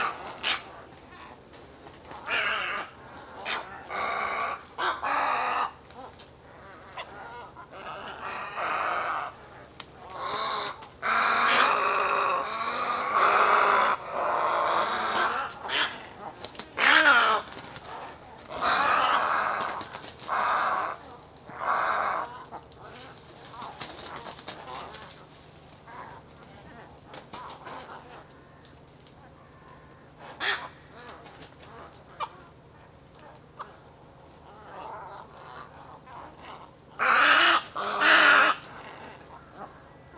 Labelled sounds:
Little Egret (Egretta garzetta)
- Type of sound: call